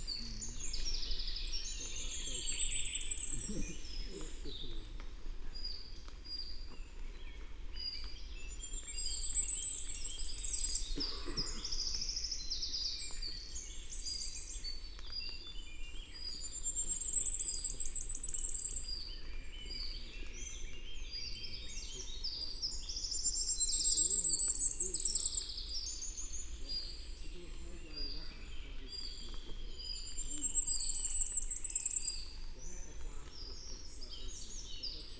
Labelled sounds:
Common Firecrest (Regulus ignicapilla)
- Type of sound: call, song
- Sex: male
- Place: Bialowieza Forest, Poland
- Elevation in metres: 160
- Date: 2014-05-13 07:07
- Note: Firecrest song and calls close to nest ... not filtered ... parabolic ... voices